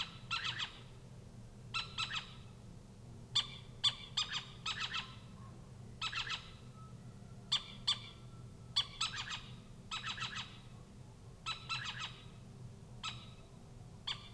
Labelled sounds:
Little Owl (Athene noctua)
- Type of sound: call